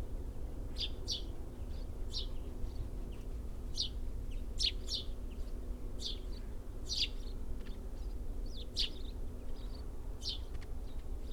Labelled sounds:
Eurasian Tree Sparrow (Passer montanus)
- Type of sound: call